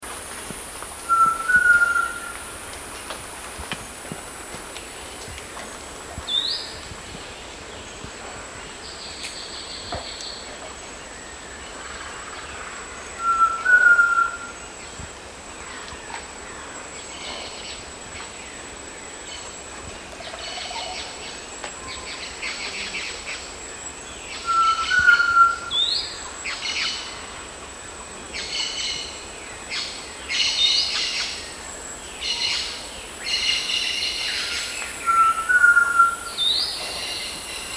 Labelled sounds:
Elusive Antpitta (Grallaria eludens)
- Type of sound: song
- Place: Rio Chandless - Parque Estadual Chandless, Manoel Urbano - Acre, Brazil
- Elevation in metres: 180
- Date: 2019-05-07 07:00